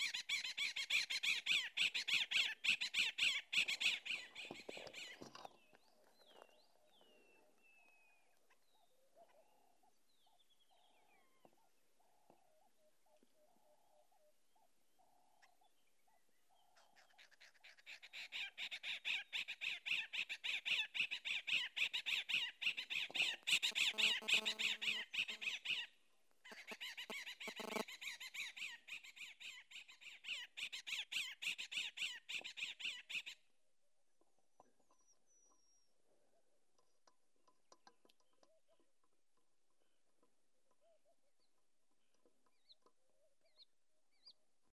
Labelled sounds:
Southern Pied Babbler (Turdoides bicolor)
- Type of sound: call